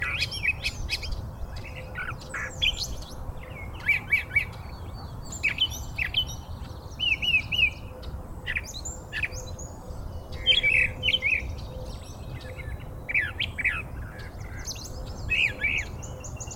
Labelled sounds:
Brown Thrasher (Toxostoma rufum)
- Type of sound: song
- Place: Hyland Lake Park Reserve - Recreation Area (near Bloomington), Hennepin County, Minnesota, United States
- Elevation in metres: 260
- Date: 2020-06-23 08:00